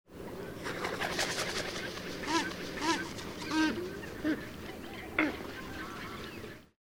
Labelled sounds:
Black-headed Ibis (Threskiornis melanocephalus)
- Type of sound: call
- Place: Keoladeo National Park, Bharatpur, Rajasthan, India
- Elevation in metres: 170
- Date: 2019-02-19 11:00
- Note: Soft plaintive grunts when flying away